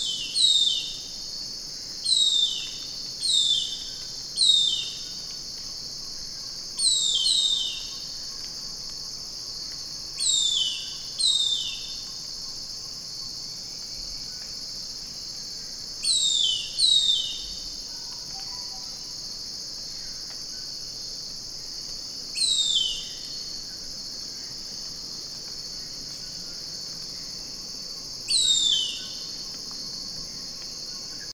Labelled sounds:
Black-faced Hawk (Leucopternis melanops)